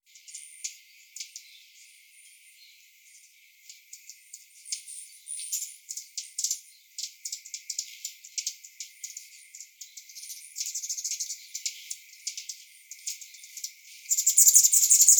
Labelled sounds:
Anna's Hummingbird (Calypte anna)
- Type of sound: call
- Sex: male
- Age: adult
- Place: Myrtle Point, Coos County, Oregon, United States
- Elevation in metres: 30
- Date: 2021-03-22 19:24
- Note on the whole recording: Recorded with Samsung S20 phone using RecForge II app. Edited with Raven Lite and Audacity